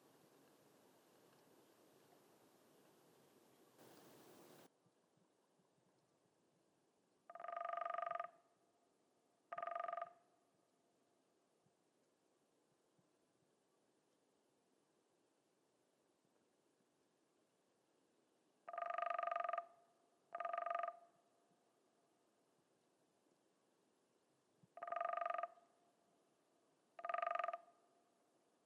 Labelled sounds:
Arizona Woodpecker (Leuconotopicus arizonae)
- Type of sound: drumming